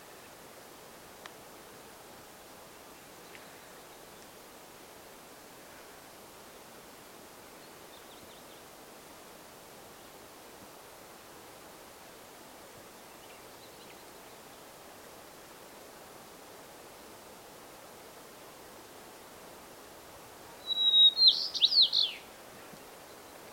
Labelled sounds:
White-crowned Sparrow (Zonotrichia leucophrys)
- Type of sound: song